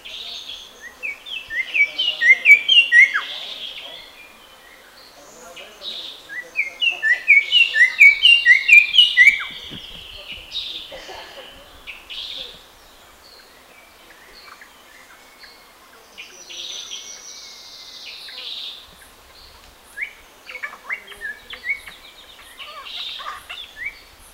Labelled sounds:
Lesser Vasa Parrot (Coracopsis nigra)
- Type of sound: song